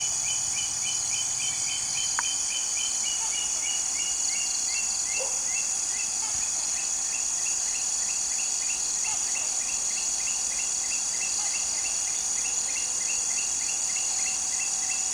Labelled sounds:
Indian Stone-curlew (Burhinus indicus)
- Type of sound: call
- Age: adult
- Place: Petchaburi, Kaeng Krachan, Kum Nang Phaya Resort and environment, Thailand
- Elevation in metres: 220
- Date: 2023-02-08 19:02